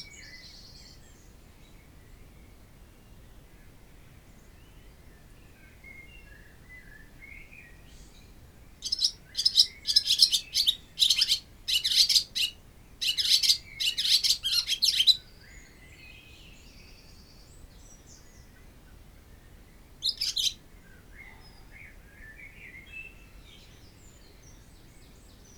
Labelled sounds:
Barn Swallow (Hirundo rustica)
- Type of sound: song